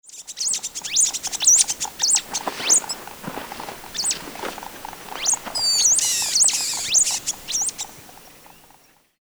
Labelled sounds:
Cinereous Warbling Finch (Microspingus cinereus)
- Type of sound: canto em voo
- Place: Campina do Bananal, Brazil
- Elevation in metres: 1225
- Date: 2018-04-04 07:45